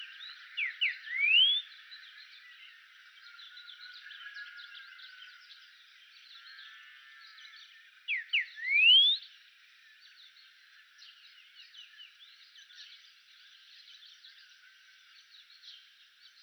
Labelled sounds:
Cinnamon-bellied Saltator (Saltator grandis)
- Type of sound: call, song
- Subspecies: grandis
- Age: adult
- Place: Oaxaca, San Augustin Etla, terreno de Golf, Mexico
- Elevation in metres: 1700
- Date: 2020-06-14 08:30
- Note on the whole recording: not seen and normally not present in central valley of Oaxaca, possibly atlantic population coming in